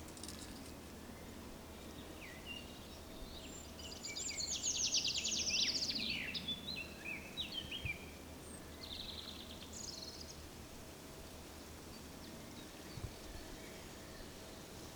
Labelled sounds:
Eurasian Treecreeper (Certhia familiaris)
- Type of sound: song